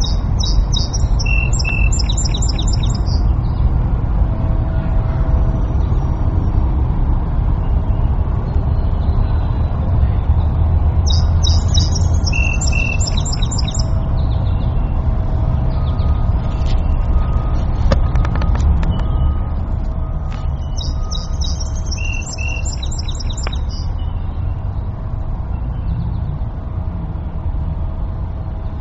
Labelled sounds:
Song Sparrow (Melospiza melodia)
- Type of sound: song